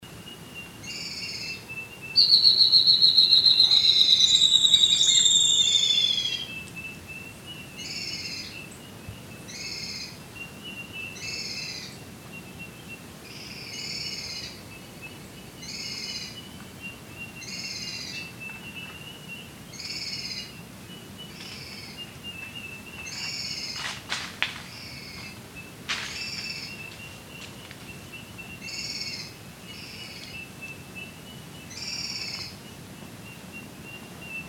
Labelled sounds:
Sierra Nevada Antpitta (Grallaria spatiator)
- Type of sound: song
- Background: Scytalopus latebricola (calls), Ochthoeca diadema (call)
- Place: Magdalena: San Lorenzo ridge, Sierra Nevada de Santa Marta, Colombia
- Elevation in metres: 2550
- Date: 2007-02-03 07:30
- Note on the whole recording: Bamboo thicket in humid forest. Krabbe (2008) cut 2. Tape reference: A 168-177